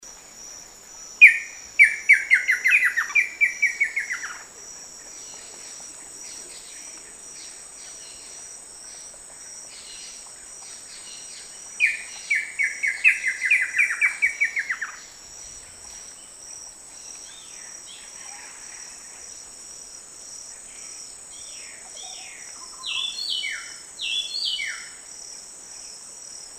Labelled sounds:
White-lined Antbird (Myrmoborus lophotes)
- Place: Manu Wildlife Centre, Madre de Dios, Peru
- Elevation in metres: 300
- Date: 2008-07-13 10:30